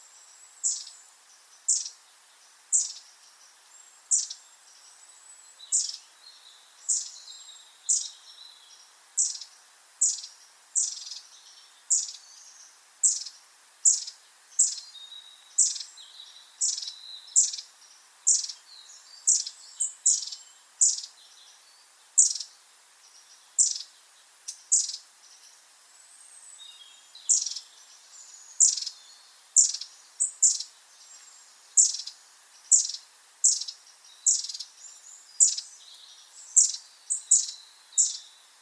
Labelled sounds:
Long-tailed Tit (Aegithalos caudatus)
- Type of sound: call